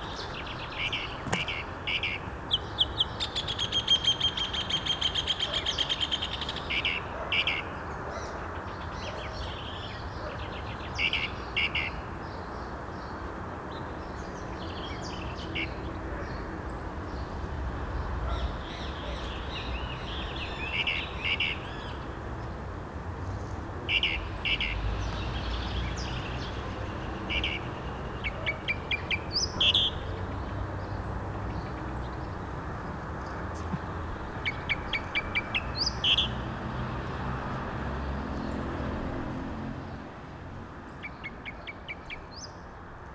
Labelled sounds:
Chalk-browed Mockingbird (Mimus saturninus)